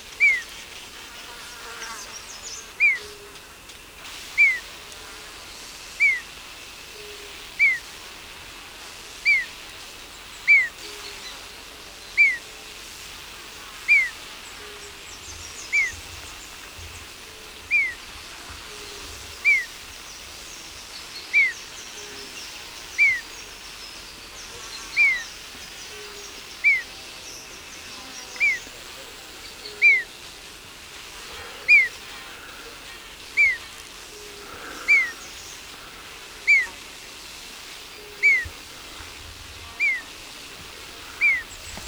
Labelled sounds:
Santa Marta Bush Tyrant (Myiotheretes pernix)
- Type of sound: song